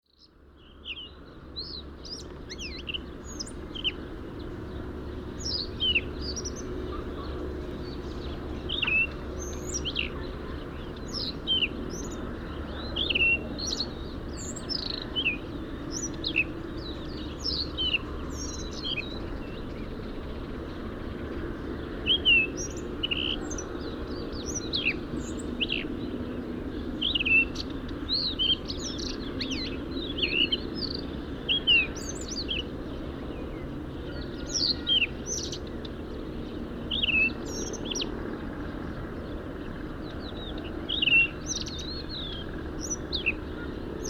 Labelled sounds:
Rufous-tailed Scrub Robin (Cercotrichas galactotes)
- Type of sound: song
- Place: Göksü delta, Turkey
- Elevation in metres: 0
- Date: 2007-05-21 05:30